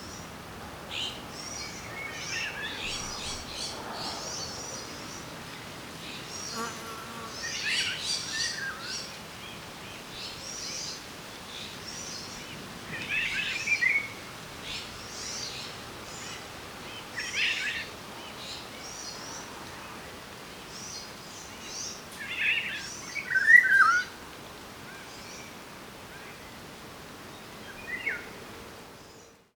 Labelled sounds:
Eurasian Golden Oriole (Oriolus oriolus)